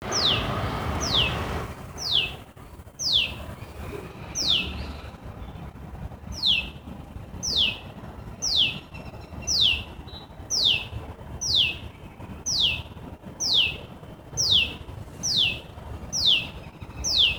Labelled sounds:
Common Tailorbird (Orthotomus sutorius)
- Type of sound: call
- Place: Gurgaon, Gurgaon, Haryana, India
- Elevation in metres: 220
- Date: 2014-04-13 19:00